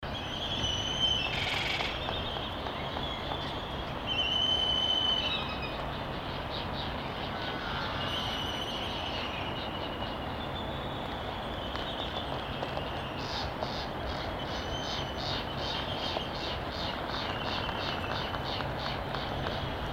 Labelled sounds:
Laysan Albatross (Phoebastria immutabilis)
- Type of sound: call, song
- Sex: female, male
- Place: Sand Island Midway Atoll, United States
- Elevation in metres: 10
- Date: 1997-12-25
- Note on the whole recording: Laysan albatross colony atmosphere ... mechanical background noise from the island power plant and some windblast ... early evening ..? as a few bonin petrels are calling